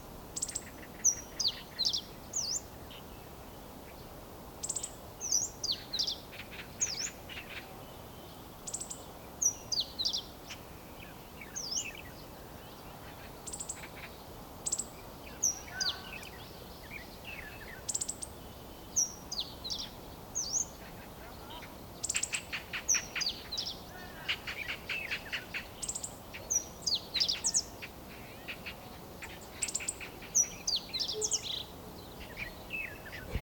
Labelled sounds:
Meadow Bunting (Emberiza cioides)
- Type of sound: song
- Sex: male
- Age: adult
- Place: 大宁水库及其东部永定河废弃河道, Beijing, China
- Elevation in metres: 45
- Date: 2022-05-14 07:00